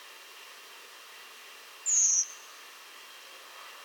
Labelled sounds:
Redwing (Turdus iliacus)
- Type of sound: nocturnal flight call
- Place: Plaça Vila VNG - Catalunya, Spain
- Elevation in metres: 20
- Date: 2021-10-16 03:25